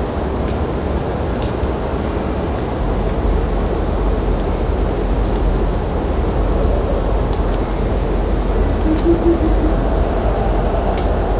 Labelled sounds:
Ural Owl (Strix uralensis)
- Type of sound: song